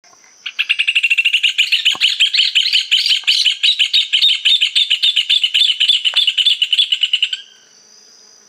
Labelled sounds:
Rufous Hornero (Furnarius rufus)
- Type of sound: song
- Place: Santa Rita do Novo Destino, Goiás, Chácara Jayrson, Brazil
- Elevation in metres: 500
- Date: 2018-04-29 8:11